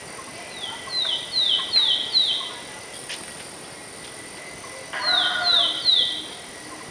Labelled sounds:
Great Iora (Aegithina lafresnayei)
- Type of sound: song
- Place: Khao Sok National Park, Thailand
- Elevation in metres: 200
- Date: 1984-06-12 13:30
- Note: Two birds in high trees at forest edge at park HQ